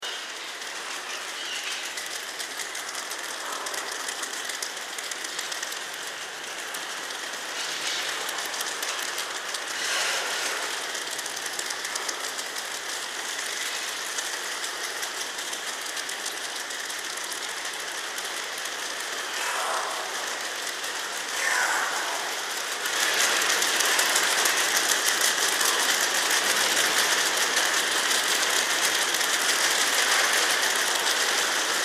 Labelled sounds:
Oilbird (Steatornis caripensis)
- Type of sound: flight call
- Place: Tingo Maria, Huanuco, Peru
- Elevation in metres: 700
- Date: 2013-10-23 18:00